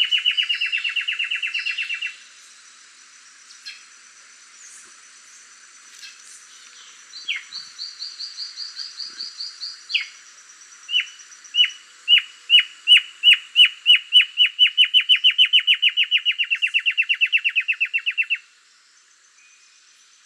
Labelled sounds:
Black-striped Sparrow (Arremonops conirostris)
- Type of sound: song